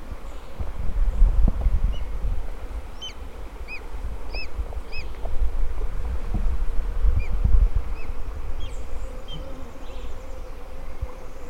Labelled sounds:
Black-and-white Hawk-Eagle (Spizaetus melanoleucus)
- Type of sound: call